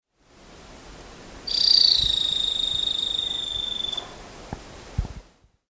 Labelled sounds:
Rufous-necked Puffbird (Malacoptila rufa)
- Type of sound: song
- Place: Alta Floresta, MT, Brazil
- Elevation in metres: 280
- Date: 2006-06-21
- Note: Calling from the understory, just above eye level